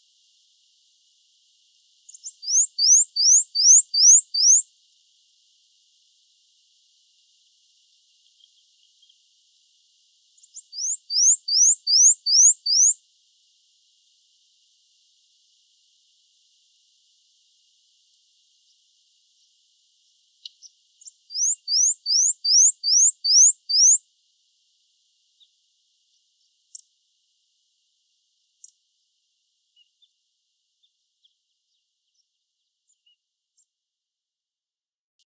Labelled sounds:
Cape Penduline Tit (Anthoscopus minutus)
- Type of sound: call